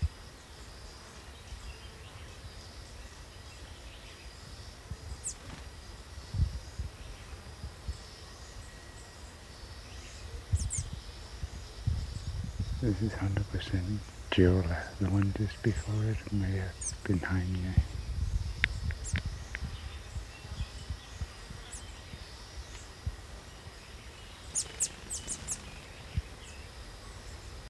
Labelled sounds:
Bay-headed Tanager (Tangara gyrola)